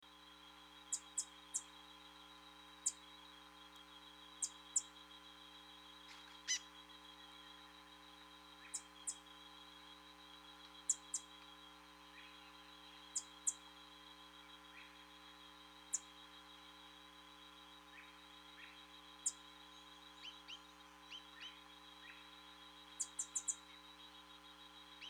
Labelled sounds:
Rufous-headed Tanager (Hemithraupis ruficapilla)
- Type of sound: call
- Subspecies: ruficapilla
- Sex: female
- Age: adult
- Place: Sao Jose dos Campos, state of Sao Paulo, Brazil
- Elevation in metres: 700
- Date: 2020-05-26 07:00